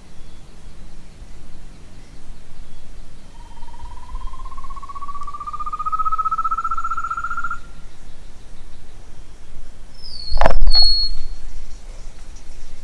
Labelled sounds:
Rufous-tailed Antthrush (Chamaeza ruficauda)
- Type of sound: song